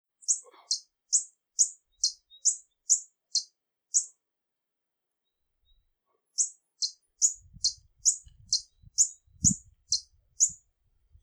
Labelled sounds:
White-vented Violetear (Colibri serrirostris)
- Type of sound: song
- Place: Parque Estadual da Serra Dourada, Mossâmedes, Goiás, Brazil
- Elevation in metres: 950
- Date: 2017-06-22 12:34